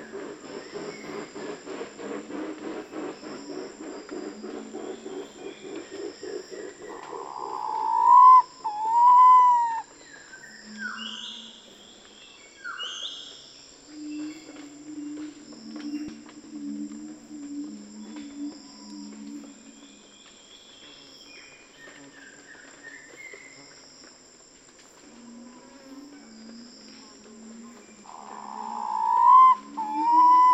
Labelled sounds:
North Moluccan Pitta (Erythropitta rufiventris)
- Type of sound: song